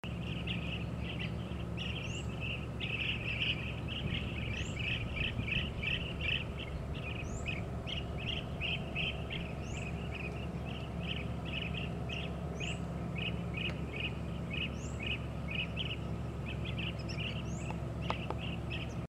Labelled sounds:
Blue-tailed Bee-eater (Merops philippinus)
- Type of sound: song
- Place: Sekinchan, Selangor, Malaysia
- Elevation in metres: 10
- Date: 2019-09-28 10:00
- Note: big flock about 80 of birds